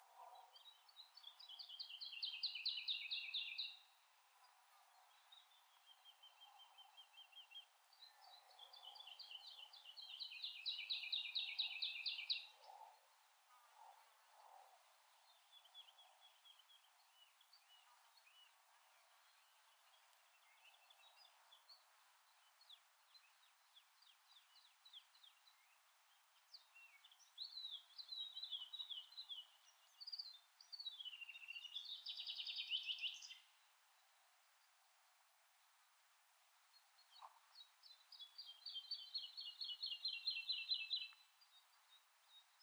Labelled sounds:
Woodlark (Lullula arborea)
- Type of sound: song
- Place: Oder-Spree (near Storkow (Mark)), Brandenburg, Germany
- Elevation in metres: 40
- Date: 2020-03-17 13:28